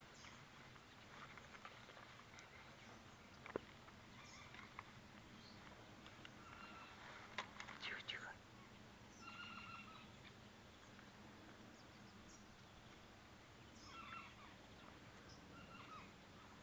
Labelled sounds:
Eurasian Golden Oriole (Oriolus oriolus)
- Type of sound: call
- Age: juvenile
- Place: Morgaushskiy rayon, Chuvashia, Russian Federation
- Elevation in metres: 140
- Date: 2013-07-21 07:00
- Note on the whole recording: Rare record!